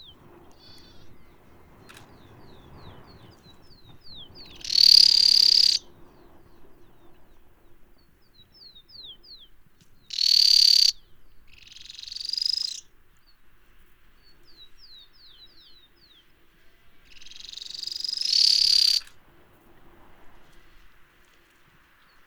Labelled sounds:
Band-tailed Earthcreeper (Ochetorhynchus phoenicurus)
- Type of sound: song